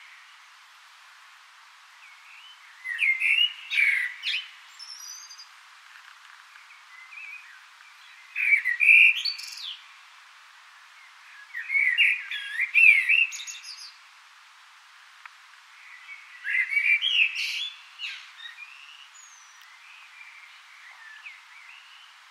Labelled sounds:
Common Blackbird (Turdus merula)
- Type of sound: song